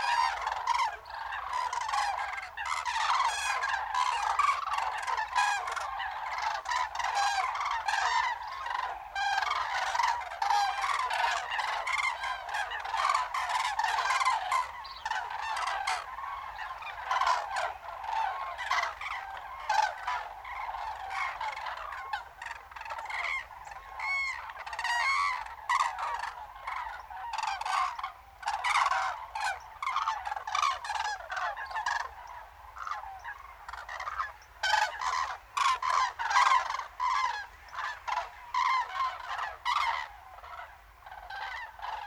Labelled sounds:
Common Crane (Grus grus)
- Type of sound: flight call